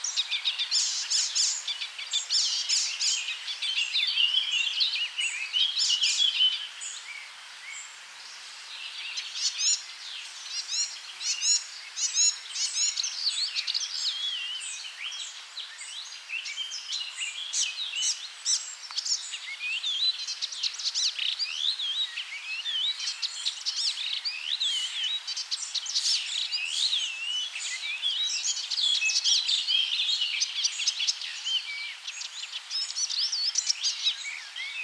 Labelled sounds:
Icterine Warbler (Hippolais icterina)